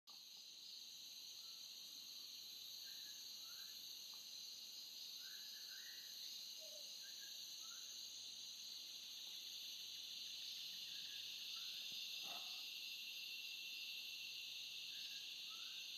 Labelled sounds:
Black Bittern (Ixobrychus flavicollis)
- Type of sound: call
- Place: Stony Chute, New South Wales, Australia
- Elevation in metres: 110
- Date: 2015-01-02 20:10